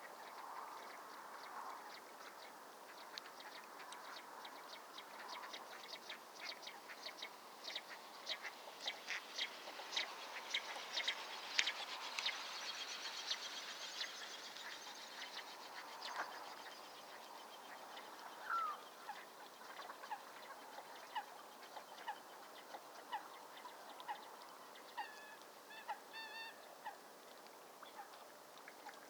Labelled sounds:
Northern Shoveler (Spatula clypeata)
- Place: Sainte-Gemmes-sur-Loire, Maine-et-Loire, Pays de la Loire, France
- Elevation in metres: 20
- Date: 2021-03-01 02:00